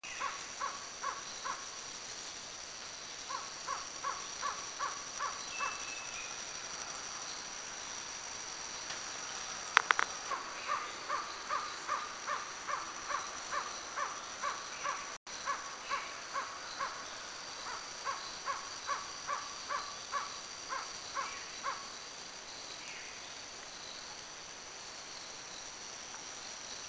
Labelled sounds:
Slaty-tailed Trogon (Trogon massena)
- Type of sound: song
- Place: Achiote Road, Colon Province, Panama
- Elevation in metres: 100
- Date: 2012-05-12